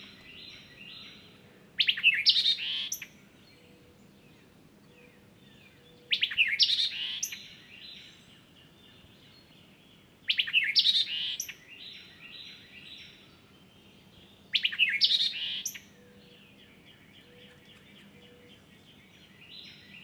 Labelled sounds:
White-eyed Vireo (Vireo griseus)
- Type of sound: song
- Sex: male
- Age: adult
- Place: Swan Creek WMA, Limestone County, Alabama, United States
- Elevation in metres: 180
- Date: 2024-04-19 09:30
- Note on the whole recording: Male singing from privet thicket